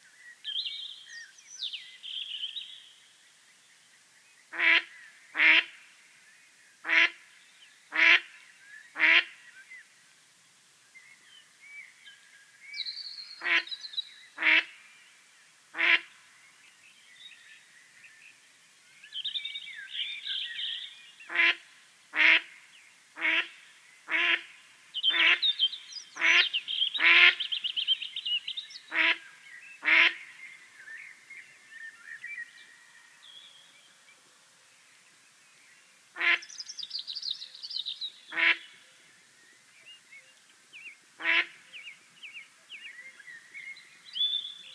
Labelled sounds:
Mallard (Anas platyrhynchos)
- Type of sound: call